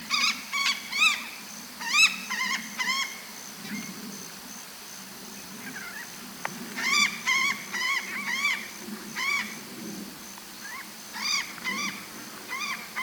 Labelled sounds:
Red-bellied Macaw (Orthopsittaca manilatus)
- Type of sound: flight call, song
- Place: Rosário Oeste, Mato Grosso, Brazil
- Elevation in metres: 200
- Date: 2013-07-26 08:17